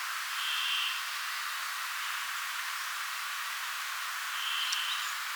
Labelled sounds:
Brambling (Fringilla montifringilla)
- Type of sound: song
- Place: Baikal Ringing Station, Tankhoy, Irkutsk, Russian Federation
- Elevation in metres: 440
- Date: 2018-06-06 11:59